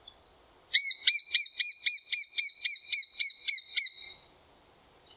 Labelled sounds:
Lesser Spotted Woodpecker (Dryobates minor)
- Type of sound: call
- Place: Arboga Municipality, Västmanlands län, Sweden
- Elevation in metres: 30
- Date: 2022-08-13 12:00